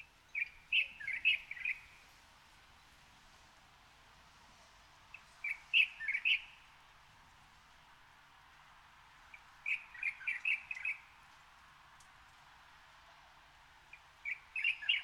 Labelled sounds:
Light-vented Bulbul (Pycnonotus sinensis)
- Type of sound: song